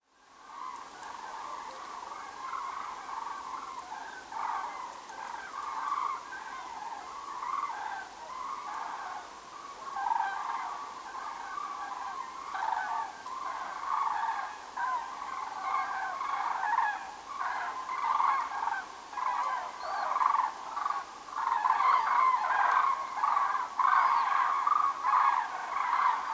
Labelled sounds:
Common Crane (Grus grus)
- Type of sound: call, flight call
- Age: adult, juvenile
- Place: Gmina Krokowa (near Parszkowo), Puck County, Pomeranian Voivodeship, Poland
- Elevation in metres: 10
- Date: 2022-10-01 01:30